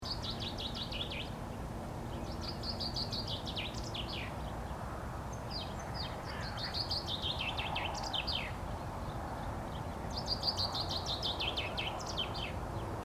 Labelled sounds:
Common Chaffinch (Fringilla coelebs)
- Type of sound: song
- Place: Eskilstuna, Eskilstuna, Södermanlands län, Sweden
- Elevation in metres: 20
- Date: 2020-04-04 07:30
- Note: Singing in mix of trees and bushes. Could it be Phylloscopus trochilus?